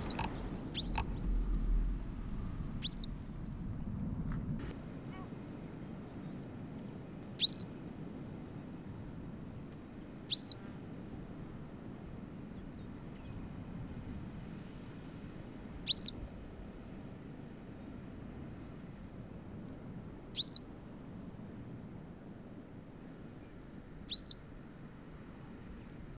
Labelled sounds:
Western Yellow Wagtail (Motacilla flava)
- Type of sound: call